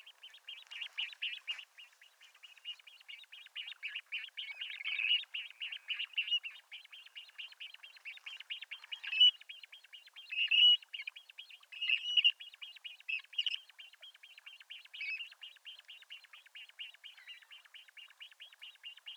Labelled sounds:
Western Grebe (Aechmophorus occidentalis)